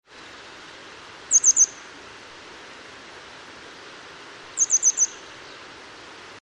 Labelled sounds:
Grey Wagtail (Motacilla cinerea)
- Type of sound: call
- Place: Åreberg, Tibro, Västergötland, Sweden
- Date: 2008-04-04